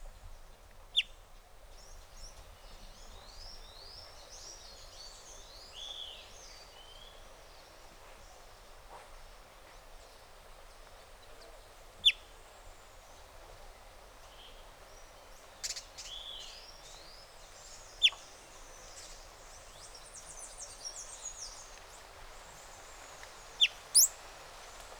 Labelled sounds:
Guianan Tyrannulet (Zimmerius acer)
- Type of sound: song
- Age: adult
- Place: Lagoa dos Gatos, Pernambuco, Brazil
- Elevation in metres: 550
- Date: 2023-11-21 13:04